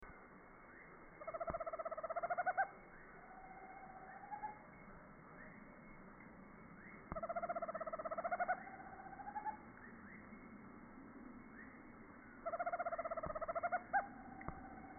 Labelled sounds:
Tropical Screech Owl (Megascops choliba)
- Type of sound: song
- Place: Rebio Tinguá, Nova Iguaçu, RJ, Brazil
- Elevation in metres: 120
- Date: 2013-11-16 21:00